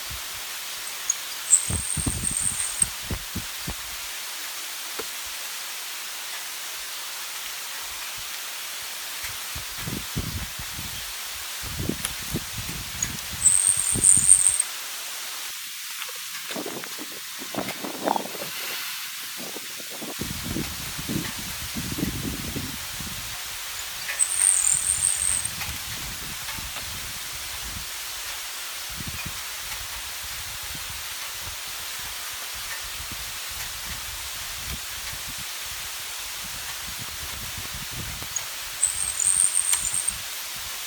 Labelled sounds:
Grasshopper Sparrow (Ammodramus savannarum)
- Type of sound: song
- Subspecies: perpallidus
- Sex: male
- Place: Bonito Praire, near Rt. 71 and east of East Bonito Prairie Tank, White Mountain Apache Reservation, Apache County, Arizona, United States
- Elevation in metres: 1800
- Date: 2017-07-23 10:30